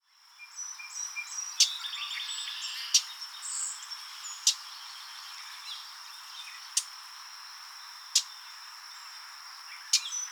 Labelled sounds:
Common Yellowthroat (Geothlypis trichas)
- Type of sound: call
- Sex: female
- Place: Exton Park, Chester, Pennsylvania, United States
- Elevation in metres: 100
- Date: 2013-07-13 07:30
- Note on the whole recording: Female calling while foraging low in a stand of cattails and phragmites surrounding willows at the edge of a small lake. Olympus LS-10 with wind jammer. High pass filter